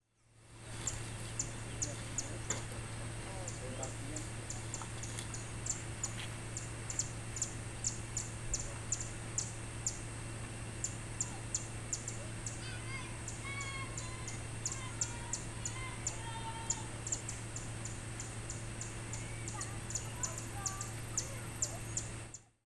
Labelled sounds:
Blue-chested Hummingbird (Polyerata amabilis)
- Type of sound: call
- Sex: male
- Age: adult
- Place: Pico Dama, Gracias a Dios Department, Honduras
- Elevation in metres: 280
- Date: 2021-03-25 11:00